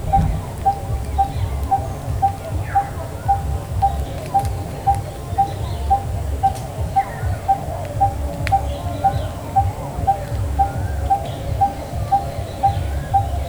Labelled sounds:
Coppersmith Barbet (Psilopogon haemacephalus)
- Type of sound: song
- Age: adult
- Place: Hooghly (near Erenga), Burdwan Division, West Bengal, India
- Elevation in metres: 10
- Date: 2023-03-07 17:00